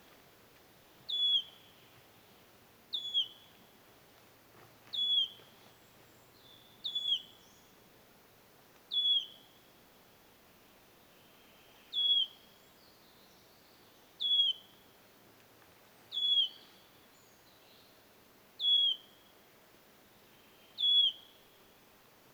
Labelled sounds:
Wood Warbler (Phylloscopus sibilatrix)
- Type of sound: call
- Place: Piechowice, jeleniogórski, Dolnośląskie, Poland
- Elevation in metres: 650
- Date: 2020-07-03 11:31
- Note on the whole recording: Comments: Same bird as XC578403. Recording modifications: No edits. Recorded using Olympus LS-P1. Habitat (inc. vegetation and level): Coniferous forest on the slopes of the Karkonosze Chain. Bird on a short beech. Behaviour: Bird calling with food in its beak, hopping between the twigs of the beech. Sex (with ID cues): None. Weather and other conditions: Rainy morning. Comments on other birds: Common chaffinch and European robin singing throughout